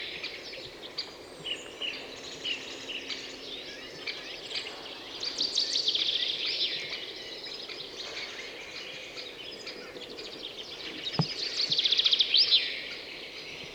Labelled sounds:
Great Spotted Woodpecker (Dendrocopos major)
- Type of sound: call
- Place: Bellefontaine, Jura, Bourgogne-Franche-Comté, France
- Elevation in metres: 1300
- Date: 2021-04-19 06:30